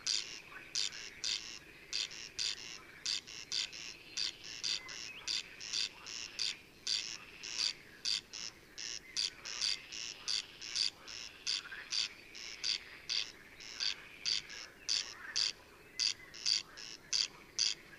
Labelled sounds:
Corn Crake (Crex crex)
- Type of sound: song